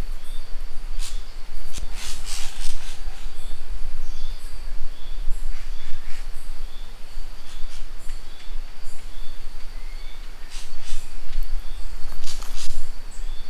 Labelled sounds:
Red-throated Ant Tanager (Habia fuscicauda)
- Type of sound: call